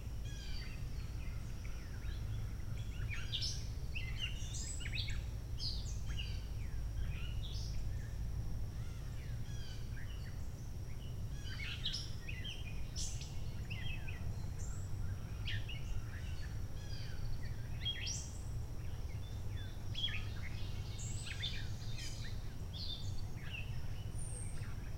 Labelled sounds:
Grey Catbird (Dumetella carolinensis)
- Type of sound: song